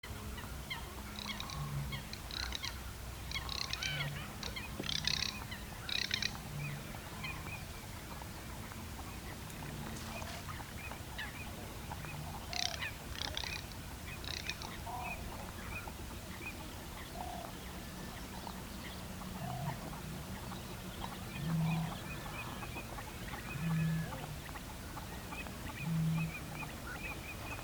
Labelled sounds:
Garganey (Spatula querquedula)
- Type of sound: flight call
- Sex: male
- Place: Priyutnoye, Priyutnenskiy rayon, Respublika Kalmykiya, Russian Federation
- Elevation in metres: 20
- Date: 2017-04-14 04:00